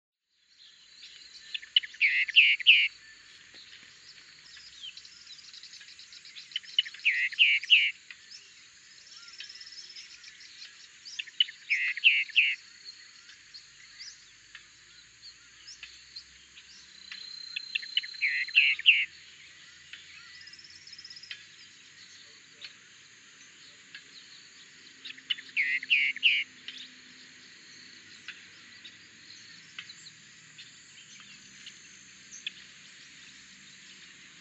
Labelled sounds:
African Yellow Warbler (Iduna natalensis)
- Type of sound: song
- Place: Tzaneen area, Limpopo, South Africa
- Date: 2013-02-05 08:00